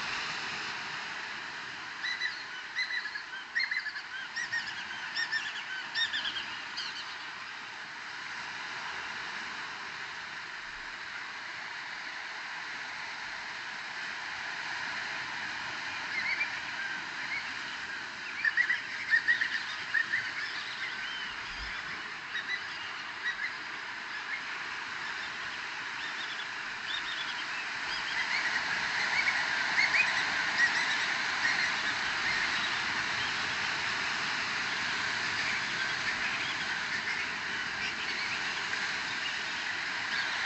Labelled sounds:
Barolo Shearwater (Puffinus baroli)